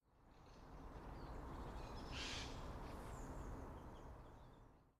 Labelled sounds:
Eurasian Jay (Garrulus glandarius)
- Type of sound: call
- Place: Puotila, Helsinki, Uusimaa, Finland
- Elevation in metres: 20
- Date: 2019-10-10 11:35